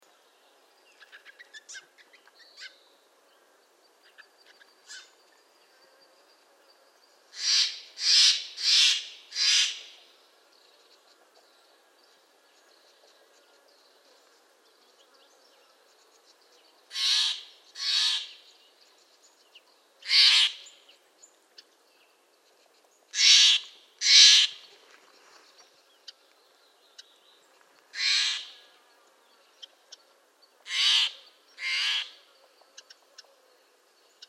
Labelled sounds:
Steller's Jay (Cyanocitta stelleri)
- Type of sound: call
- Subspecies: macrolopha
- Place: Crest Trail, Chiricahua Mountains, United States
- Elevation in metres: 2600
- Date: 2020-08-14 08:19
- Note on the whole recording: at least four birds, mostly up in pines, but down on the ground at times; loud, common raspy calls, also some more interesting quiet calls, e.g., after 0:55; a few short rattles; a.k.a. C. s. diademata in some taxonomies